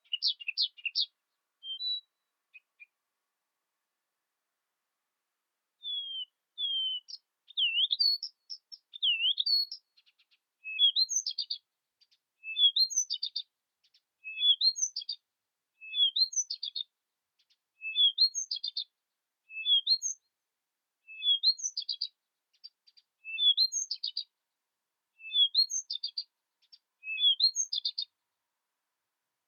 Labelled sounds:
Blyth's Reed Warbler (Acrocephalus dumetorum)
- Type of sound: song